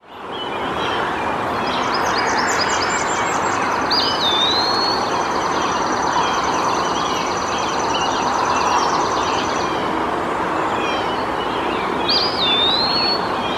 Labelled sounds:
Blackburnian Warbler (Setophaga fusca)
- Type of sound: song
- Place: Valley Forge National Historical Park, Montgomery County, Pennsylvania, United States
- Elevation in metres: 50
- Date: 2016-05-25 08:30